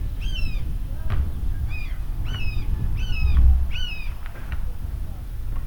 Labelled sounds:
Common Buzzard (Buteo buteo)
- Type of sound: call
- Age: juvenile
- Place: Lipari (near Filicudi Porto), Provincia di Messina, Sicilia, Italy
- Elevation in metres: 200
- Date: 2021-07-15 20:00